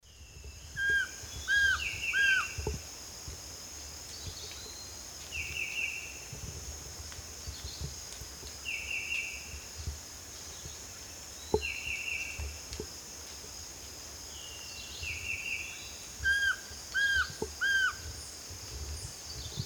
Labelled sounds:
Black-throated Trogon (Trogon rufus)
- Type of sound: call
- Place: Pipeline Road, Panama
- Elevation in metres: 70
- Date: 2012-02-21